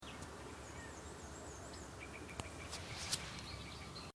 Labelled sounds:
Black-and-white Warbler (Mniotilta varia)
- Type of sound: song
- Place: Havasu National Wildlife Refuge (near Topock), Mohave, Arizona, United States
- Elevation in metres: 140
- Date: 2012-05-03 07:30